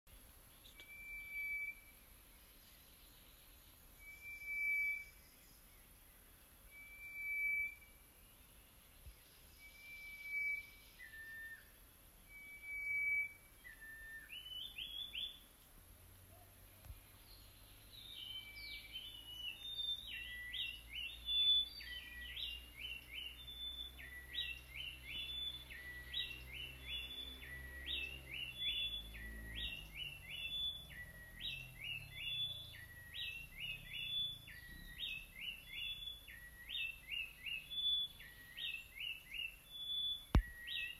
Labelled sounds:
Rubeho Warbler (Scepomycter rubehoensis)
- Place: Masange, Kondoa, Dodoma Region, Tanzania
- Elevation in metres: 1200
- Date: 2020-12-25 08:30